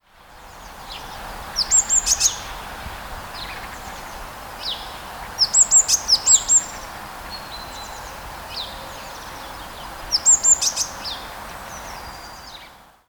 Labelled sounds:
Eurasian Blue Tit (Cyanistes caeruleus)
- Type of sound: call
- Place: Park Północny (near Tychy), Tychy, śląskie, Poland
- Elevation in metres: 260
- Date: 2019-03-01 10:00